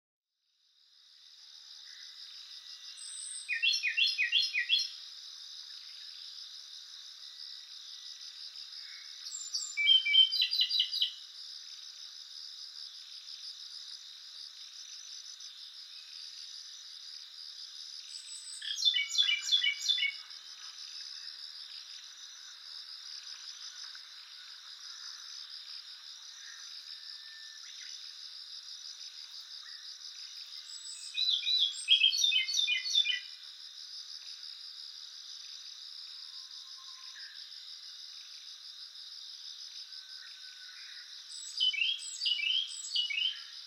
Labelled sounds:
Okinawa Robin (Larvivora namiyei)
- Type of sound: song
- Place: Yambaru area, Okinawa, Japan
- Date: 2015-05-29 5:30